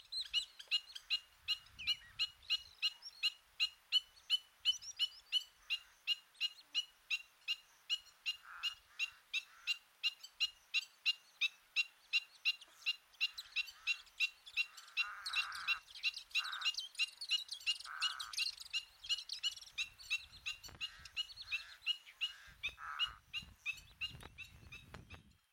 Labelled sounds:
Black-winged Stilt (Himantopus himantopus)
- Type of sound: alarm call
- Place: Technopôle, Dakar, Senegal
- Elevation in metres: 0
- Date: 2015-08-15 10:00
- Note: Also Little Egret or Western Reef Heron calling in background